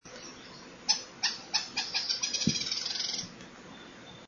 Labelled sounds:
Rufous-necked Foliage-gleaner (Syndactyla ruficollis)
- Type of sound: song
- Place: Quebrada Shambo, Zona Reservada Laquipampa, Ferrenafe, Lambayeque, Peru
- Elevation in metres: 1400